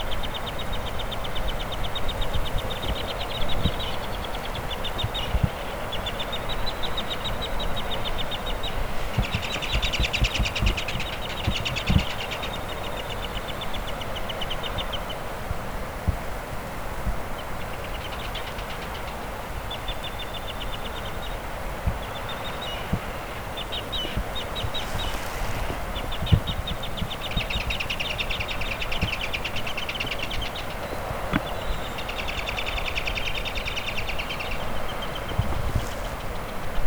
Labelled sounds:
White-chinned Petrel (Procellaria aequinoctialis)